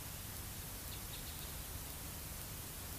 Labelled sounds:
Little Owl (Athene noctua)
- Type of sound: alarm call, call, nocturnal flight call
- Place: Filey, North Yorkshire, United Kingdom
- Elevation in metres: 50
- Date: 2021-10-26 00:49